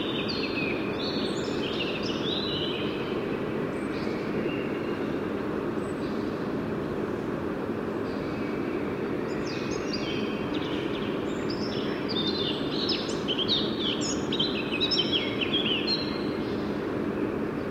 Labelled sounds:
Eurasian Blackcap (Sylvia atricapilla)
- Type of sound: song